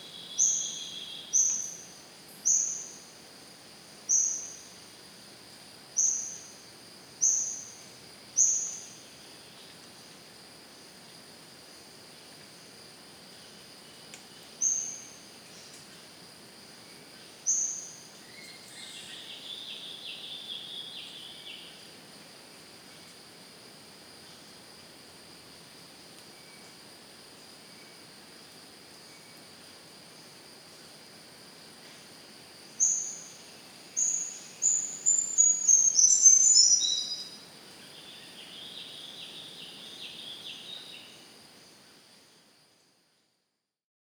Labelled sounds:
Rufous Fantail (Rhipidura rufifrons)